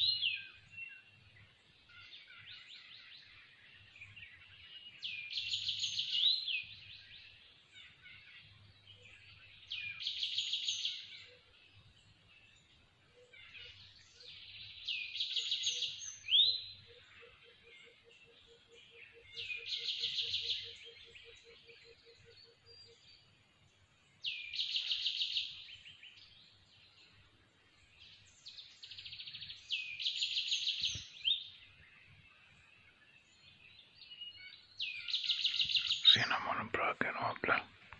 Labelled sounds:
Cinnamon Bracken Warbler (Bradypterus cinnamomeus)
- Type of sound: song